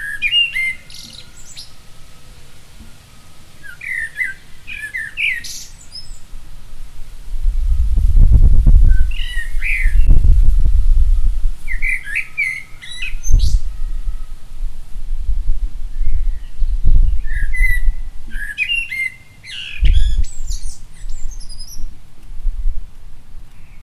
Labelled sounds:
Common Blackbird (Turdus merula)
- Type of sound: song